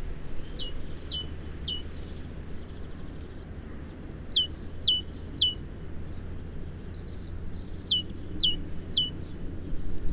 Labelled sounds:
Great Tit (Parus major)
- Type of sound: song